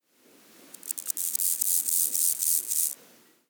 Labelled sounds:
Chorthippus mollis
- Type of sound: calling song
- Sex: male
- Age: adult
- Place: Neussargues en Pinatelle, Cantal, Auvergne-Rhône-Alpes, France
- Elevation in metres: 850
- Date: 2017-10-15 16:15
- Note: Same individual as XC473302. High-pass filtered (1000Hz, 12dB)